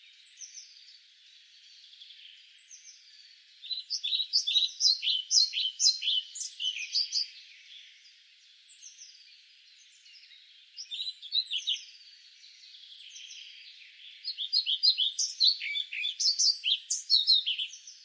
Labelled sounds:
European Pied Flycatcher (Ficedula hypoleuca)
- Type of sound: song